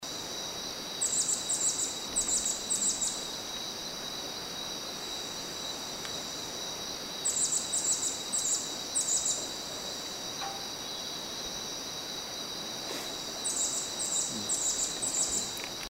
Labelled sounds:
Blue-throated Sapphire (Chlorestes eliciae)
- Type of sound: song
- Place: Las Heliconias Lodge, Volcan Tenorio, Alajuela, Costa Rica
- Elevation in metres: 550
- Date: 2014-01-12 08:30